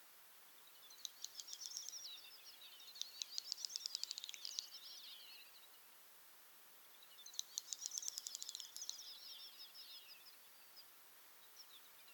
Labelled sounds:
Great Snipe (Gallinago media)
- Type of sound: song